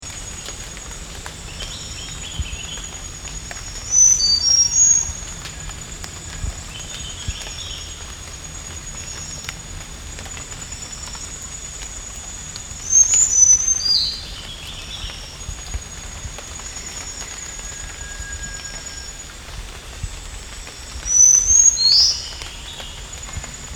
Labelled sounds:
Rufous-chested Flycatcher (Ficedula dumetoria)
- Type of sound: call
- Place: Johor, Panti Forest Reserve, Bunker Trail, Malaysia
- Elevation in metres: 50
- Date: 2018-05-28 07:30